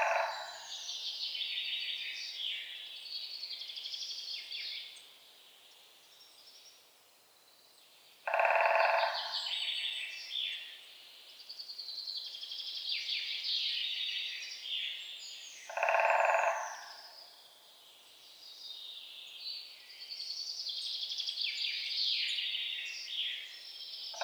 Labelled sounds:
Great Spotted Woodpecker (Dendrocopos major)
- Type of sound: drumming